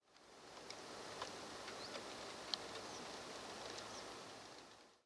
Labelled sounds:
Common Chiffchaff (Phylloscopus collybita)
- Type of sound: nocturnal flight call
- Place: Tarnos, Landes, Nouvelle-Aquitaine, France
- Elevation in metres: 40
- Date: 2021-04-20 02:12